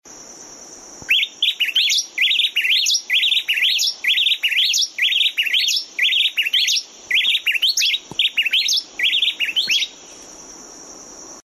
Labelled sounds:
Superciliated Wren (Cantorchilus superciliaris)
- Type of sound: song
- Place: Ecuador Parque Nacional Machalilla, Manabí, Ecuador
- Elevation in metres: 60
- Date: 2012-07-25 09:00